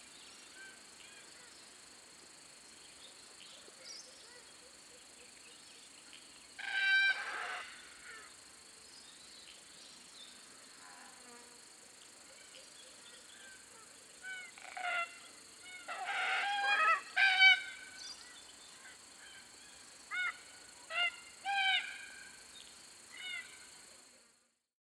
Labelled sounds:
Red-tailed Black Cockatoo (Calyptorhynchus banksii)
- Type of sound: call